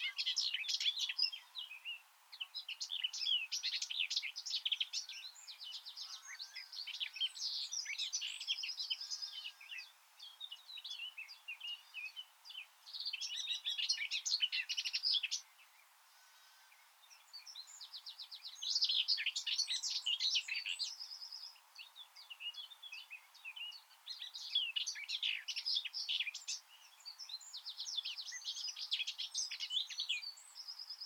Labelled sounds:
Common Whitethroat (Curruca communis)
- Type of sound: song